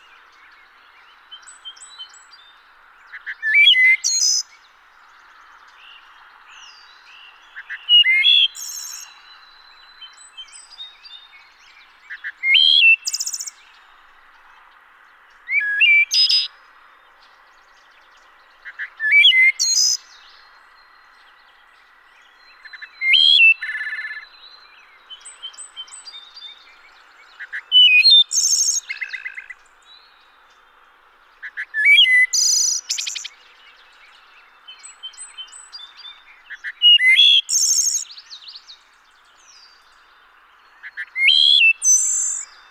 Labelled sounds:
Wood Thrush (Hylocichla mustelina)
- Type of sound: song